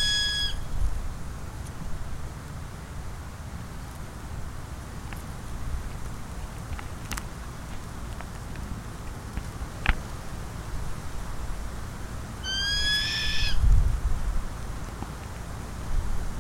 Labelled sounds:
Buffy Fish Owl (Ketupa ketupu)
- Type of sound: call